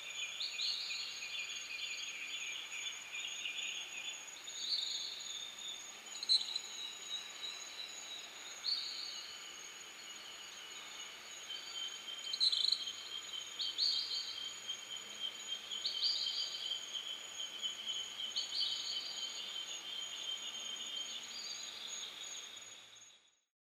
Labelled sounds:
Grey Kingbird (Tyrannus dominicensis)
- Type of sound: call